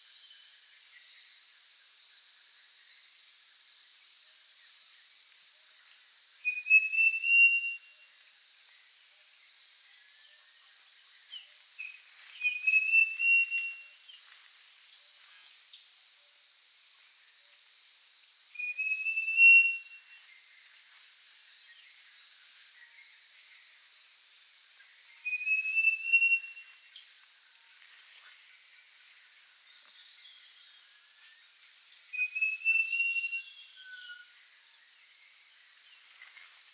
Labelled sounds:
Scaly-breasted Illadopsis (Illadopsis albipectus)
- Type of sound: song